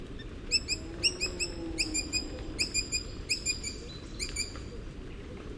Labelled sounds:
Frances's Sparrowhawk (Accipiter francesiae)
- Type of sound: call
- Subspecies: pusillus
- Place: Pomoni, Anjouan, Comoros
- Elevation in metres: 460
- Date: 2017-10-15 10:00
- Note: secondary call